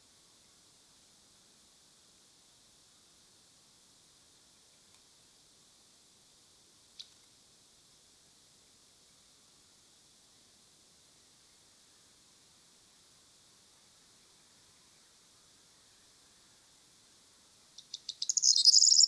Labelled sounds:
Corn Bunting (Emberiza calandra)
- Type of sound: song